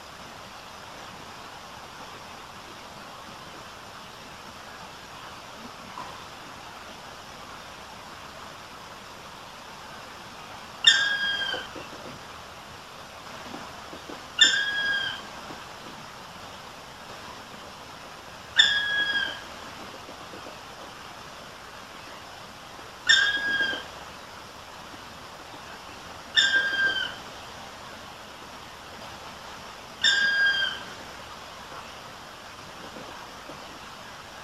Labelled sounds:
Black Woodpecker (Dryocopus martius)